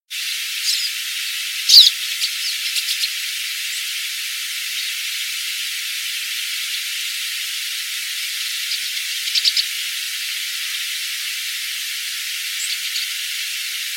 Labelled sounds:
Pine Siskin (Spinus pinus)
- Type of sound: call
- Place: Keams Canyon, Hopi Indian Reservation, Navajo County, Arizona, United States
- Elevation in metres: 1900
- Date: 2015-11-12 09:30
- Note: Small flock foraging in willows along edge of pond. Cottowood-willow riparian woodland with pinyon-juniper woodland and chaparral on surrounding slopes. Sparrow species calls once near end of recording in background (Song and White-crowned were present). Amplification, low and high pass filters used in Audacity